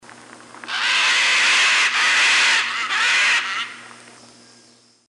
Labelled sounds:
Red-and-green Macaw (Ara chloropterus)
- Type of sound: flight call
- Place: Alta Floresta, MT, Brazil
- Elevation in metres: 260
- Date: 1997-09-05 16:45